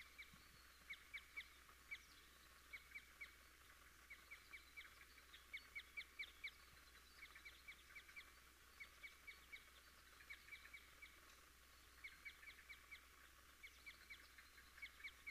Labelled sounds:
Red Crossbill (Loxia curvirostra)
- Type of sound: call